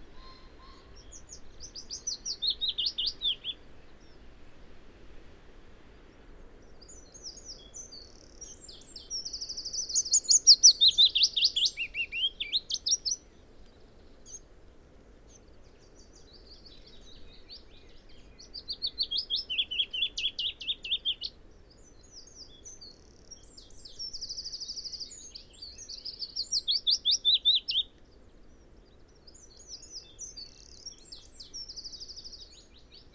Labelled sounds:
Willow Warbler (Phylloscopus trochilus)